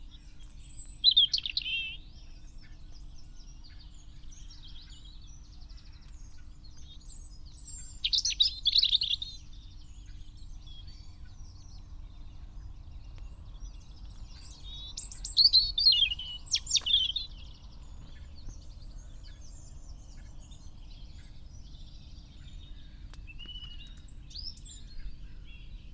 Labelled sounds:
European Robin (Erithacus rubecula)
- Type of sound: song